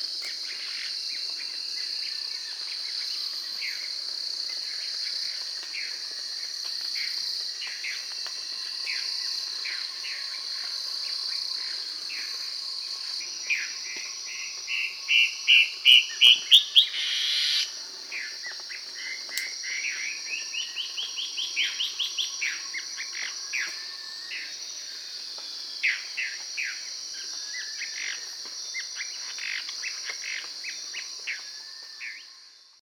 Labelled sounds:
Saturnine Antshrike (Thamnomanes saturninus)